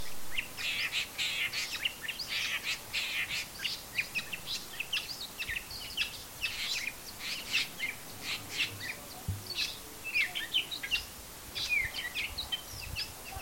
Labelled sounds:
Southern Fiscal (Lanius collaris)
- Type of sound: call
- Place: Grahamstown, Western District, Eastern Cape, South Africa
- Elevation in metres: 600
- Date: 2016-01-06 09:00
- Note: Bird seen calling from a tree in a suburban garden in summer